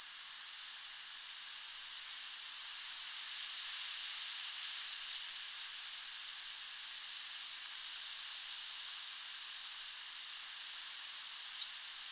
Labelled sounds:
Blue Bunting (Cyanocompsa parellina)
- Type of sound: call
- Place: Chemuyil predio el venado Tulum, Quintana Roo, Mexico
- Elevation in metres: 10
- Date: 2018-12-03 09:00